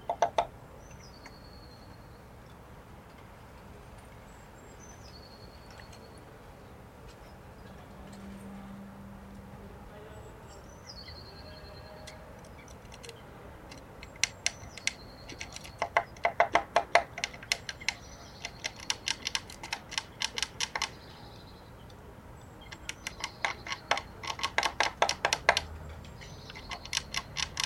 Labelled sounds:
Eurasian Blue Tit (Cyanistes caeruleus)
- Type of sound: Tapping